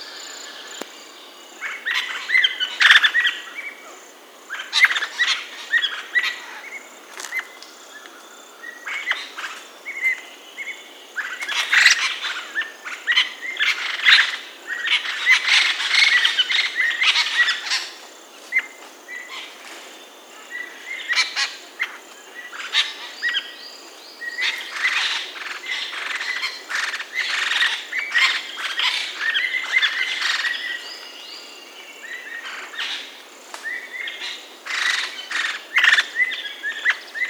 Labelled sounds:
Lesser Necklaced Laughingthrush (Garrulax monileger)
- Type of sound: call